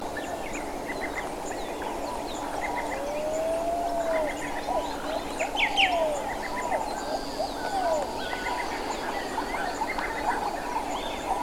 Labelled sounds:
Bare-eyed Pigeon (Patagioenas corensis)
- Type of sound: song
- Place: Peninsula de Araya, Sucre 0 -, Venezuela
- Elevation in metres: 100
- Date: 2003-07-28 07:15